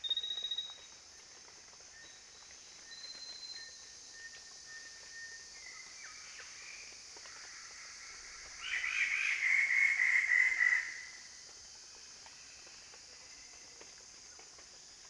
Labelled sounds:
Standardwing (Semioptera wallacii)
- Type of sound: song